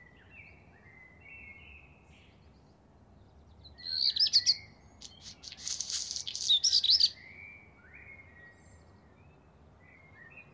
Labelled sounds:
Black Redstart (Phoenicurus ochruros)
- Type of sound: song